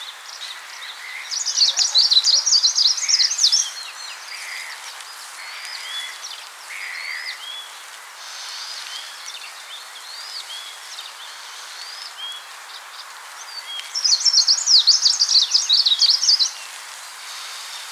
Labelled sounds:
Two-barred Warbler (Phylloscopus plumbeitarsus)
- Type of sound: song
- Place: Parfenovka, Irkutsky District, Irkutskaya oblast', Russian Federation
- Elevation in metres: 420
- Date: 2019-06-17 05:00